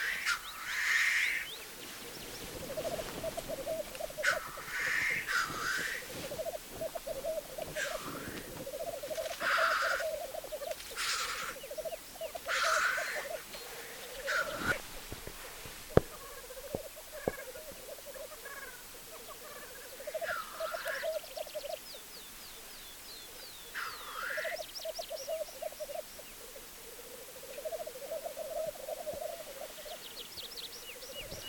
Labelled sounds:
Black Grouse (Lyrurus tetrix)
- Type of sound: black grouse lek